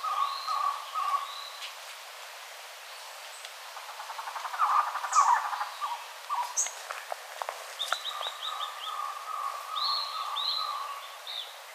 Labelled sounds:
Cuban Trogon (Priotelus temnurus)
- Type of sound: call
- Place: Los Hondones (approximate), Matanzas Province, Cuba
- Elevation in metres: 15
- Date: 2011-02-18 08:20
- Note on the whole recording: Both trills and more mechanical calls